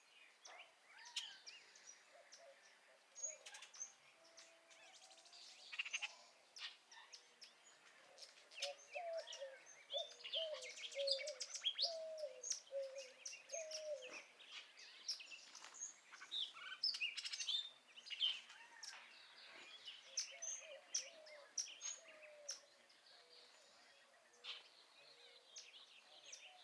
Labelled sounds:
Hooded Oriole (Icterus cucullatus)
- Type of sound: song